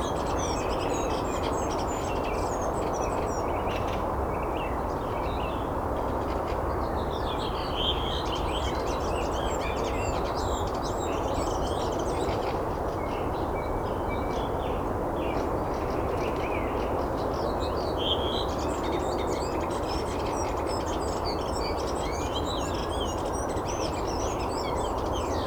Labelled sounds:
Redwing (Turdus iliacus)
- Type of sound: song